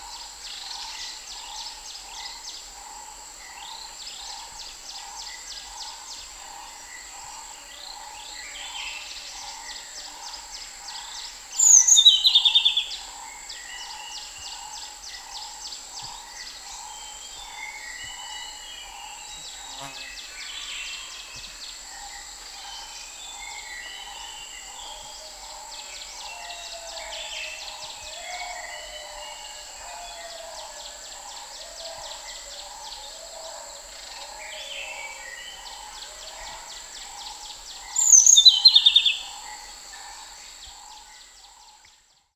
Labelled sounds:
Blue-throated Blue Flycatcher (Cyornis rubeculoides)
- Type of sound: song